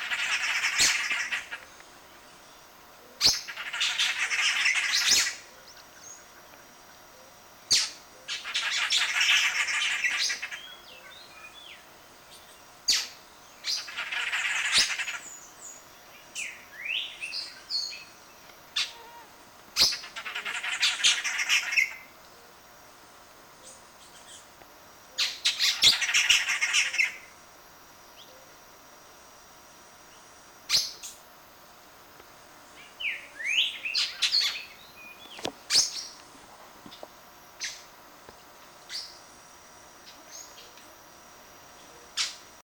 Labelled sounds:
Black-headed Saltator (Saltator atriceps)